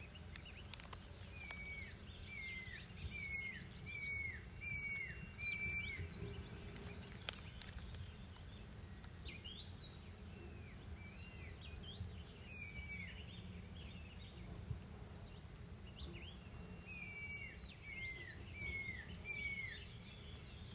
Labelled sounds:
Chinese Babax (Pterorhinus lanceolatus)
- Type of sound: song